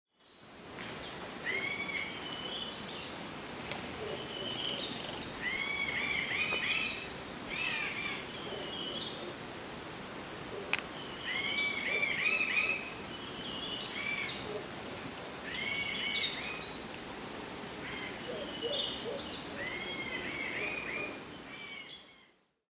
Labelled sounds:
Southern Mountain Cacique (Cacicus chrysonotus)
- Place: SFF Isla La Corota, Pasto, Narino, Colombia
- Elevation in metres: 2800
- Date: 2022-12-12 08:30